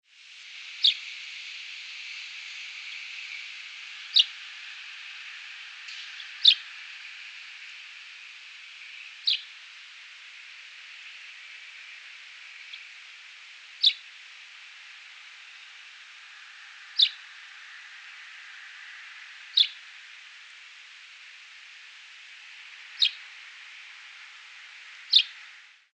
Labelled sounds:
Rufous-banded Miner (Geositta rufipennis)
- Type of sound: song
- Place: Uspallata, Mendoza, Argentina
- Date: 2004-02-13